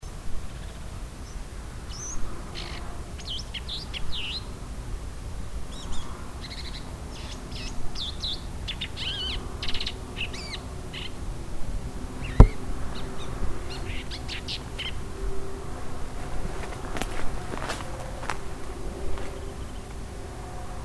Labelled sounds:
White-banded Mockingbird (Mimus triurus)
- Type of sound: song
- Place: Aeropuerto de la ciudad de La Rioja, prov. La Rioja, Argentina
- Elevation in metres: 200
- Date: 2012-04-25